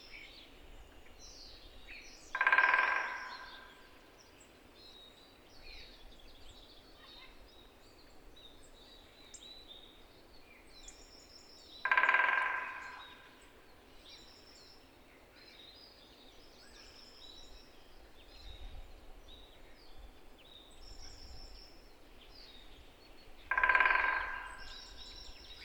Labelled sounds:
Great Spotted Woodpecker (Dendrocopos major)
- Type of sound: drumming